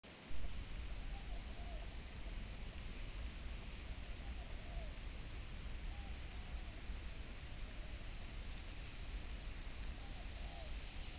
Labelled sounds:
Asian Brown Flycatcher (Muscicapa dauurica)
- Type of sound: call
- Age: adult
- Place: Shanghai, Shanghai, China
- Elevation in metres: 0
- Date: 2022-10-09 09:43